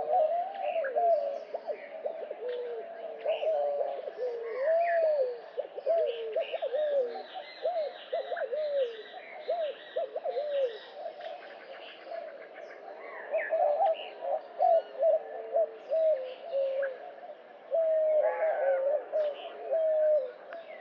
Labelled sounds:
Red-billed Pigeon (Patagioenas flavirostris)